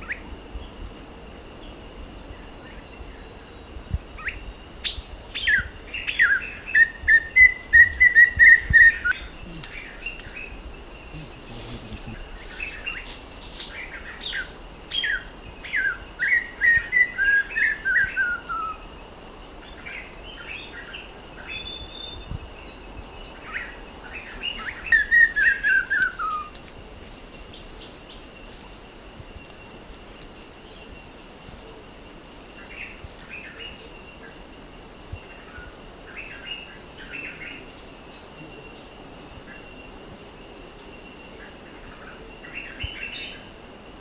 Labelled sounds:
Grey-headed Bristlebill (Bleda canicapillus)